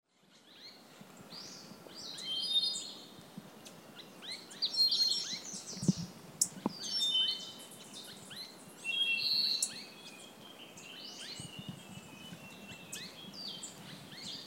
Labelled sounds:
Andean Solitaire (Myadestes ralloides)
- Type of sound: song
- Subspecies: plumbeiceps
- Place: Maldonado, Carchi, Ecuador
- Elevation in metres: 1900
- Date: 2014-08-23 08:00